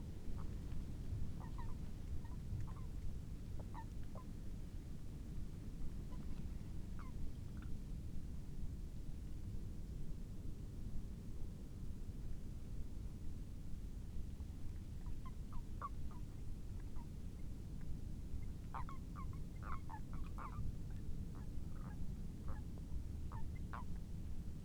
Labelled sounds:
Common Toad (Bufo bufo)
- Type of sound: advertisement call